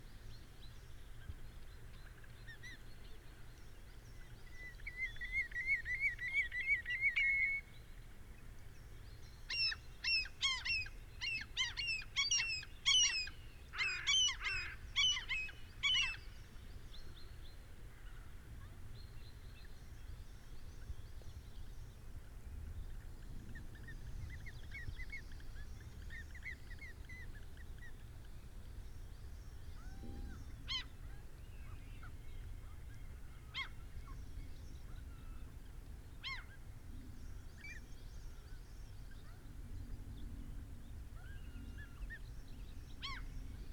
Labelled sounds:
Common Redshank (Tringa totanus)
- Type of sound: call
- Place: Dervaig, Argyll and Bute, United Kingdom
- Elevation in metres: 0
- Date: 2015-04-13 06:27